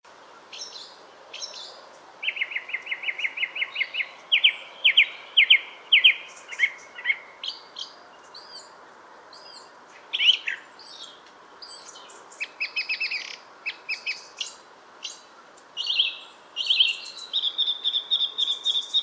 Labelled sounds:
Song Thrush (Turdus philomelos)
- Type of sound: song
- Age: adult
- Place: Geel, Antwerpen, Vlaanderen, Belgium
- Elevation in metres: 20
- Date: 2020-04-27 21:35